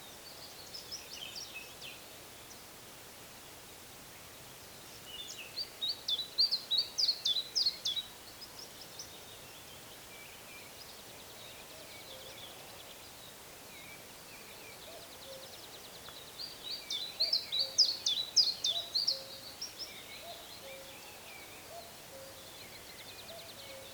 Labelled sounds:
Common Chiffchaff (Phylloscopus collybita)
- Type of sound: song